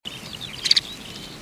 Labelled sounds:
Lapland Longspur (Calcarius lapponicus)
- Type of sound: call
- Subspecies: lapponicus
- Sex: male
- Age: adult
- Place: Rubha Thairbeirt, Ros an Ear, Na Gaidhealtachd, Scotland, United Kingdom
- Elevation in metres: 10
- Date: 2021-04-14 16:06
- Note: Migrant male trilling from the ground